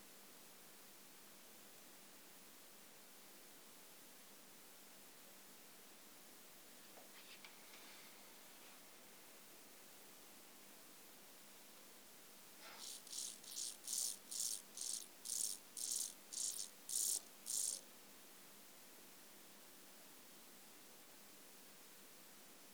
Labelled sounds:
Chorthippus mollis
- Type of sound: calling song